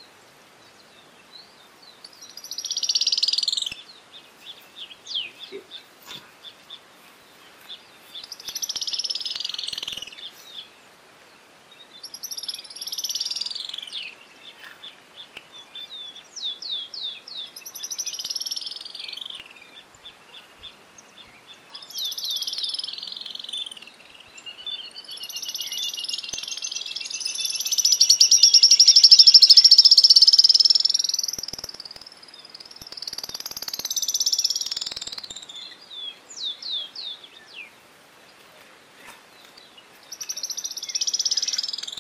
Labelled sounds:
Stripe-crowned Spinetail (Cranioleuca pyrrhophia)
- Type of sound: song